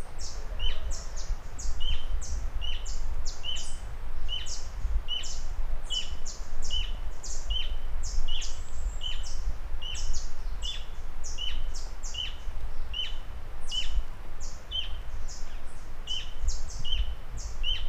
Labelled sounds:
Rufous-tailed Jacamar (Galbula ruficauda)
- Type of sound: call